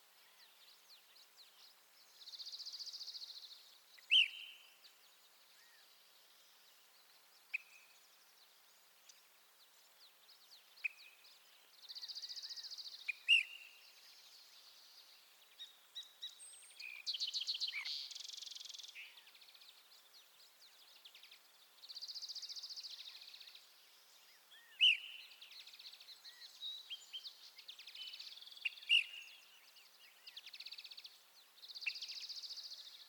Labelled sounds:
Ash-throated Flycatcher (Myiarchus cinerascens)
- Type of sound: call